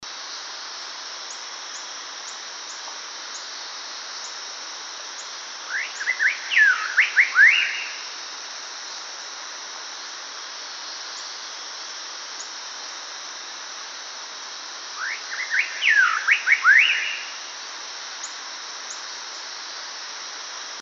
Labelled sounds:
Striated Laughingthrush (Grammatoptila striata)
- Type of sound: song
- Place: Yongkala side-valley, Bhutan
- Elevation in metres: 1500
- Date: 2019-11-13 08:20